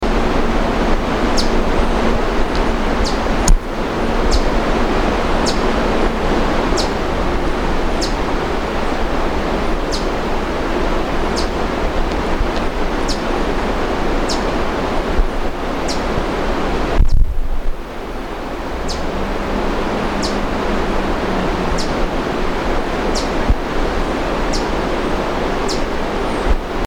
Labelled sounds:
Fawn-breasted Brilliant (Heliodoxa rubinoides)
- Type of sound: song
- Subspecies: aequatorialis
- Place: Mindo, Pichincha, Ecuador
- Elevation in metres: 1300
- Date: 2003-01-28 10:00
- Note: Rio Mindo in the background